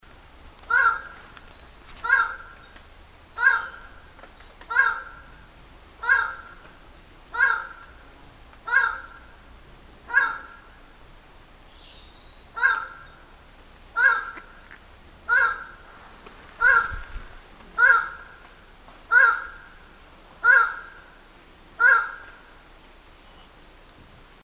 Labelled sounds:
Highland Tinamou (Nothocercus bonapartei)
- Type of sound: song
- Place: Entrada 1er Túnel Km 35 Florencia - Caquetá., Colombia
- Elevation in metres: 1900
- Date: 2021-04-21 10:00